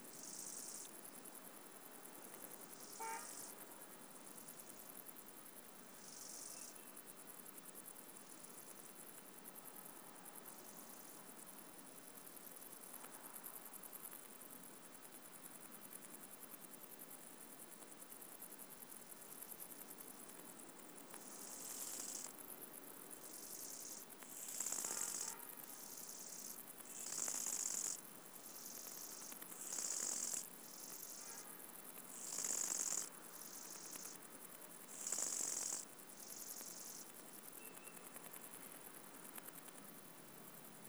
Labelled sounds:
Eisentraut's Bow-winged Grasshopper (Chorthippus eisentrauti)
- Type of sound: calling song